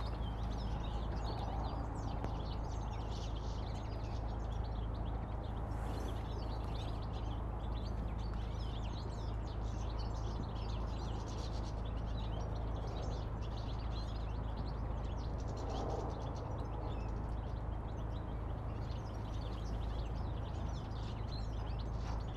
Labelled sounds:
European Goldfinch (Carduelis carduelis)
- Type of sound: call
- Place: Mykolaiv, Mykolaivs'kyi district, L'vivs'ka oblast, Ukraine
- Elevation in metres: 280
- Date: 2023-01-10 14:00